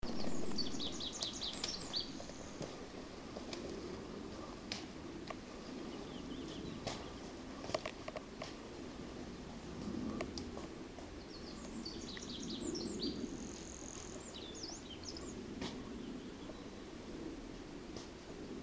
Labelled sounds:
Olive-backed Pipit (Anthus hodgsoni)
- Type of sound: song
- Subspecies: yunnanensis
- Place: Erdene, Tov, Mongolia
- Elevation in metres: 1600
- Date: 2017-06-17 15:00